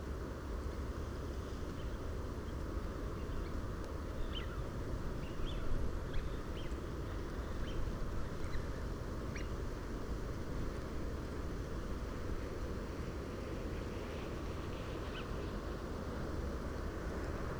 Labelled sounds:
Eurasian Wigeon (Mareca penelope)
- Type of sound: nocturnal flight call
- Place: Saint-Junien, Haute-Vienne, Nouvelle-Aquitaine, France
- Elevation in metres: 220
- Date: 2022-03-20 19:56